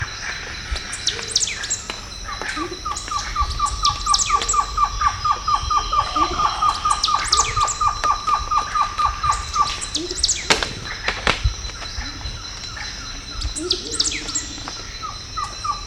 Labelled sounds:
Green-backed Trogon (Trogon viridis)
- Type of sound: song
- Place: Yasuni Research Station, Ecuador
- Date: 2002-09-27 06:20
- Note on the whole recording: Certainty: 90%. Distance to mike: 25 m. series of five bursts of male song. Habitat: Evergreen lowland forest, Terra firme forest, Ridge-top. Ref: EC03A183